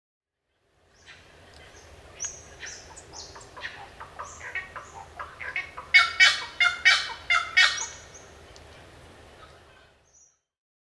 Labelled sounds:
Little Wattlebird (Anthochaera chrysoptera)
- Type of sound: song
- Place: Bulli Tops, New South Wales, Australia
- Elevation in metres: 380
- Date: 2013-03-14 07:00